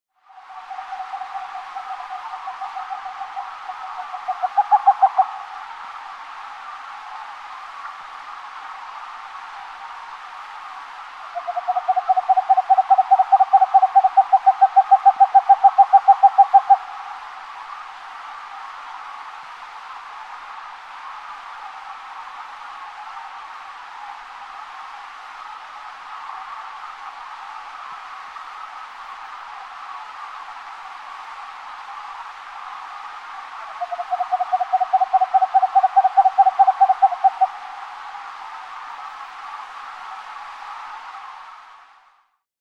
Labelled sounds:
White-throated Screech Owl (Megascops albogularis)
- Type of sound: song
- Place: Páramo del Zumbador, Tachira, Venezuela
- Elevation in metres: 2500
- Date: 1996-12-17 21:00
- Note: ID certainty 100%. (Archiv. tape 48 side B track 12 seq. B)